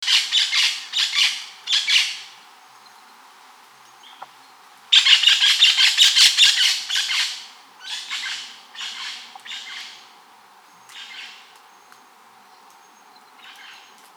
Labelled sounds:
Scaly-headed Parrot (Pionus maximiliani)
- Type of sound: call
- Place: Mucuri, Bahia, Brazil
- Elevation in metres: 40
- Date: 2019-08-24 06:00
- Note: FCF 2753